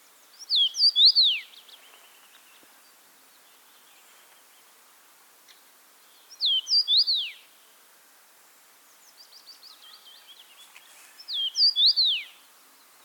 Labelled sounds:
Common Rosefinch (Carpodacus erythrinus)
- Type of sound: song
- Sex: male
- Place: Kuusamo, Koillismaa, Northern Ostrobothnia, Finland
- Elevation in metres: 260
- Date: 2019-05-23 06:30
- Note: ME66 + H5. +10dB, HP filter